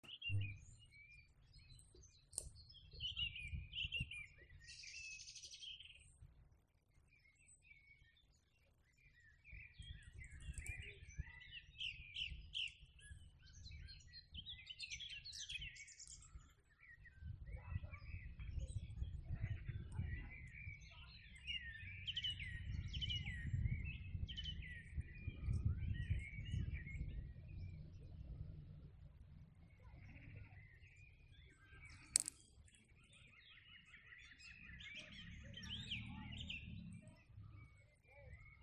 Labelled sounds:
Song Thrush (Turdus philomelos)
- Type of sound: song
- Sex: male
- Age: adult
- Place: Spiazzi II (near Spiazzi), Provincia di Verona, Veneto, Italy
- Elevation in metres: 850
- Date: 2022-03-26 16:00
- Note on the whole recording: THE BIRD WAS SINGING FROM THE TOP OF A GROUP OF PICEA ABIES TREES, BEHIND OF A FIELD